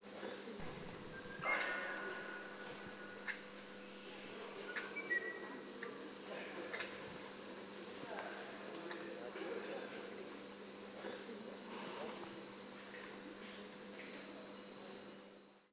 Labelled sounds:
Pygmy Cupwing (Pnoepyga pusilla)
- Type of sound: song
- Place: Phong Nha-Ke Bang National Park, Bo Trach District, Quang Binh province, Vietnam
- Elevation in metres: 260
- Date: 2013-01-13 09:20